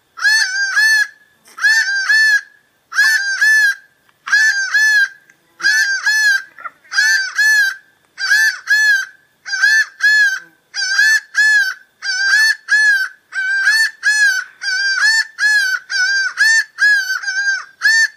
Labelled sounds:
Laughing Falcon (Herpetotheres cachinnans)
- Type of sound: song